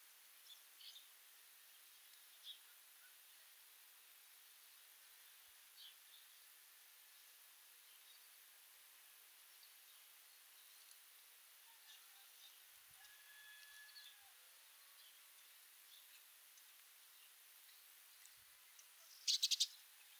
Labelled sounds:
Iago Sparrow (Passer iagoensis)
- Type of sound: call